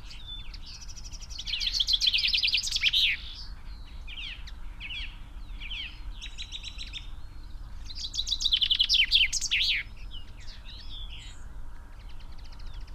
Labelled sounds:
Common Chaffinch (Fringilla coelebs)
- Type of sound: song